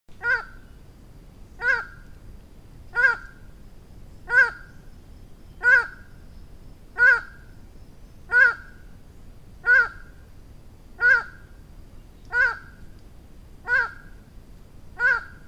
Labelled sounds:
Highland Tinamou (Nothocercus bonapartei)
- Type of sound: call
- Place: Santa Rosa, Cauca, Colombia
- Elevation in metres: 1400
- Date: 2016-12-23 17:00
- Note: This sound record is from a Camera Trap video, the video show two individuals walking on ground and one of these was singing the alarm calls